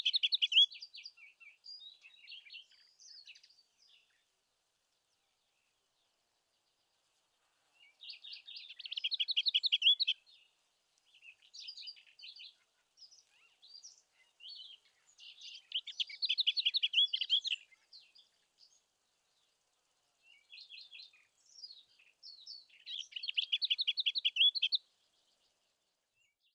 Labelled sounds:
Lesser Whitethroat (Curruca curruca)
- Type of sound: song